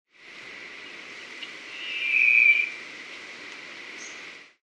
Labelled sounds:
Black-fronted Bushshrike (Chlorophoneus nigrifrons)